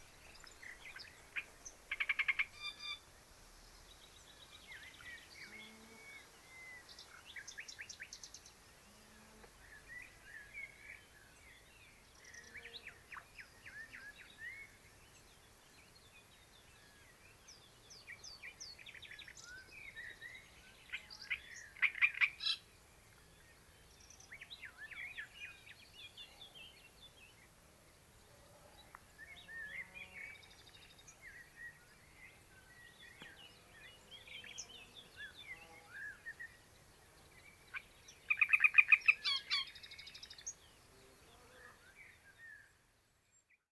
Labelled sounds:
Great Reed Warbler (Acrocephalus arundinaceus)
- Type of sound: song